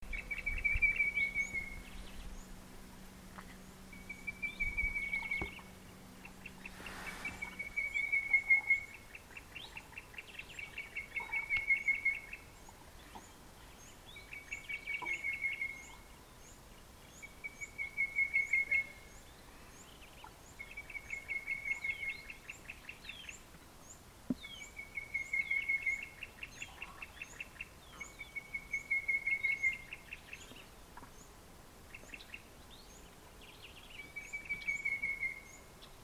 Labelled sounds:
Olive Bushshrike (Chlorophoneus olivaceus)
- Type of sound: call
- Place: George Municipality (near Wilderness), South Cape DC, Western Cape, South Africa
- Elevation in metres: 120
- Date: 2020-12-29 08:30